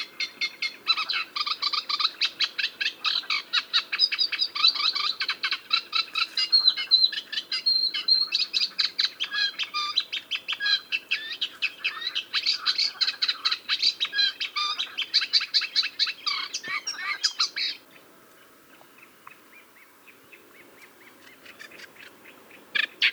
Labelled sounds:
Eurasian Reed Warbler (Acrocephalus scirpaceus)
- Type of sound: song